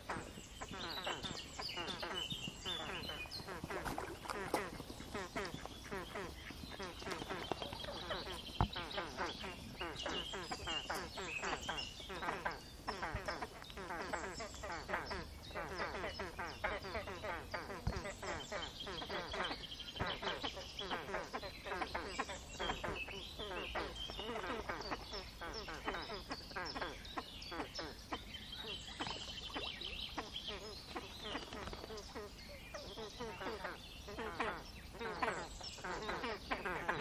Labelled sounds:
Great Crested Grebe (Podiceps cristatus)